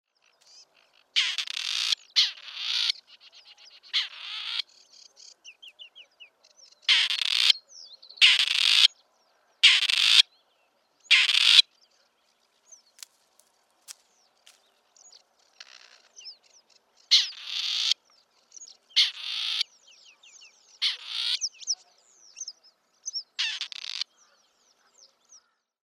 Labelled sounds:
Grey Partridge (Perdix perdix)
- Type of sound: call
- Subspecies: perdix
- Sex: female, male
- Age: adult
- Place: Biebrza and Narew Valley, Poland
- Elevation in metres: 110
- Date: 2020-05-09 21:00